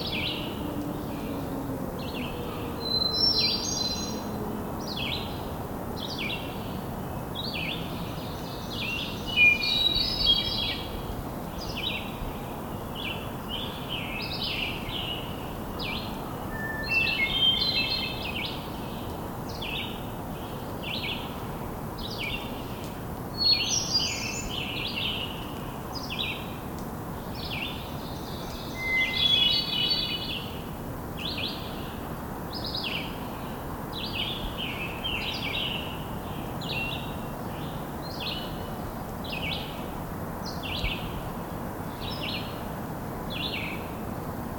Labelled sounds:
Hermit Thrush (Catharus guttatus)
- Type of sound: song